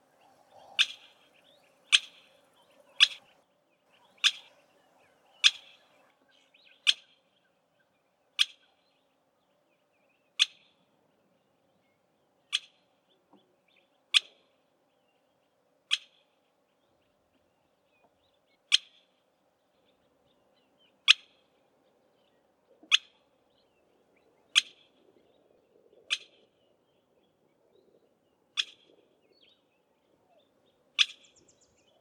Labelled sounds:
African Goshawk (Accipiter tachiro)
- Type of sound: call
- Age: adult
- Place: Makana Local Municipality (near Fort Brown), Western District, Eastern Cape, South Africa
- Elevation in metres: 600
- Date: 2022-04-20 08:30